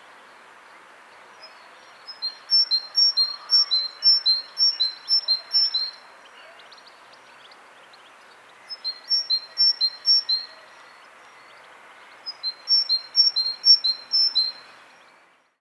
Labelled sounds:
Great Tit (Parus major)
- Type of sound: song